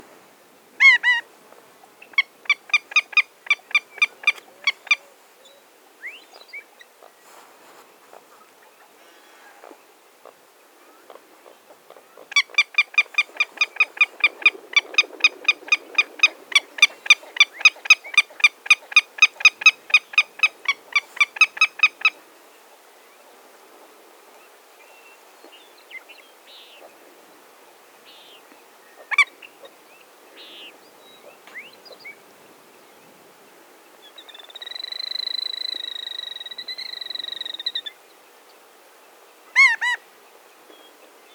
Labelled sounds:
Willet (Tringa semipalmata)
- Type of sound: call
- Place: Warner Wetlands, Lake County, Oregon, United States
- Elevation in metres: 1400
- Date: 2019-05-30 12:00
- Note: Bird sitting on bank near larger pond in Wetland surrounded by open sage habitat